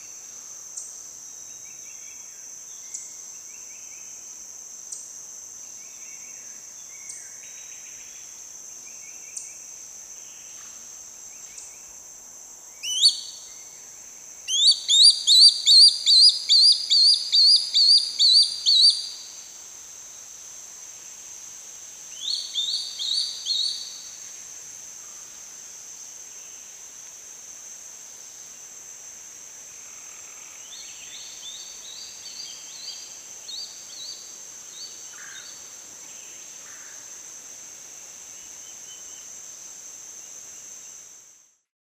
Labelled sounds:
Swallow-tailed Kite (Elanoides forficatus)
- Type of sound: flight call